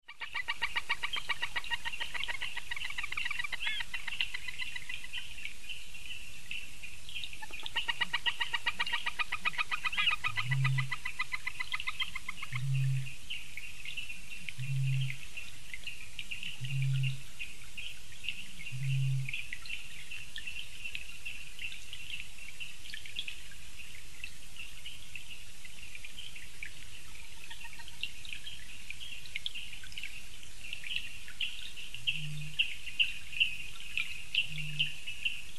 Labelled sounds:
Eurasian Bittern (Botaurus stellaris)
- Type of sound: call, song
- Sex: female, male
- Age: juvenile
- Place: Engures ezers, Latvia
- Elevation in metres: 0
- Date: 2017-05-17 23:00
- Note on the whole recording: Female and 9-12 days old chicks in the rain on nest. In the beginning, and also later, same female calls as in XC393879, XC393457, XC393458. Two booming males in background. Recorded from webcam Bittern (Lielais dumpis), Lake Engure (N), Latvia